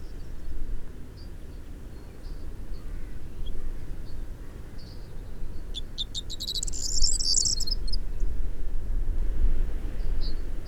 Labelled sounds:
Corn Bunting (Emberiza calandra)
- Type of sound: song